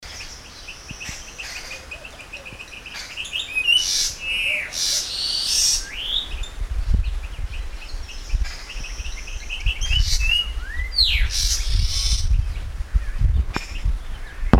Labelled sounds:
Western Square-tailed Drongo (Dicrurus occidentalis)
- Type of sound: song
- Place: Forêt de Boukitingo, Oussouye, Casamance, Senegal
- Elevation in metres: 30
- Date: 2023-04-28 17:00